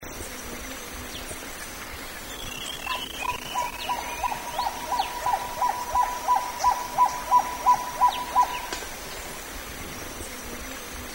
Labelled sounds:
Black-tailed Trogon (Trogon melanurus)
- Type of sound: song
- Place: El Pauji, Venezuela
- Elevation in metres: 1000
- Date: 2007-04-02 18:00
- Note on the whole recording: Bird not seen. ID by comparison